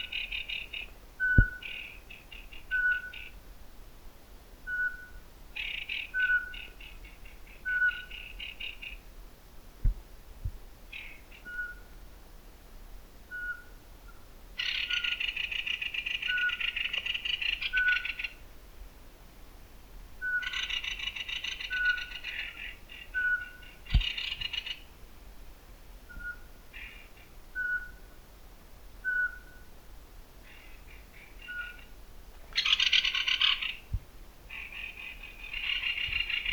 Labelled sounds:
Eurasian Pygmy Owl (Glaucidium passerinum)
- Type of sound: song